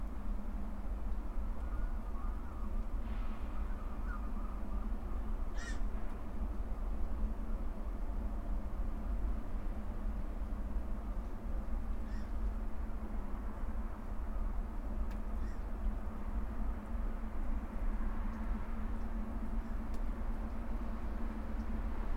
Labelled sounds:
Grey Heron (Ardea cinerea)
- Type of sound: aberrant, nocturnal flight call
- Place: Great Britain, North Yorkshire, England, United Kingdom
- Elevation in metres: 30
- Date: 2021-02-05 22:30